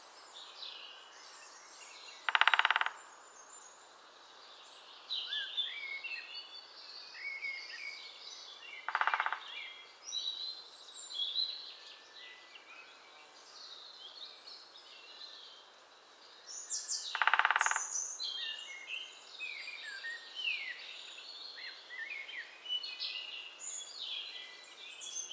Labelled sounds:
Great Spotted Woodpecker (Dendrocopos major)
- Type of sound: drumming
- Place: menhirs de Monteneuf), Morbihan, Bretagne, France
- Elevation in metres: 140
- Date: 2022-04-23 18:30